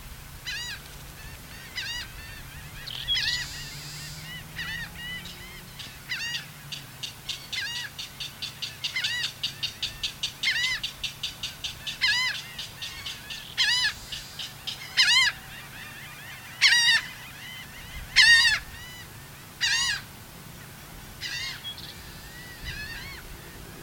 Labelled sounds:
Seaside Sparrow (Ammospiza maritima)
- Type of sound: song